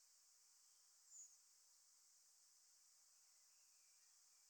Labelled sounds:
Redwing (Turdus iliacus)
- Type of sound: nocturnal flight call
- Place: Garraf (near Vilanova i la Geltrú), Barcelona, Catalunya, Spain
- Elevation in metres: 20
- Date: 2020-03-16 04:30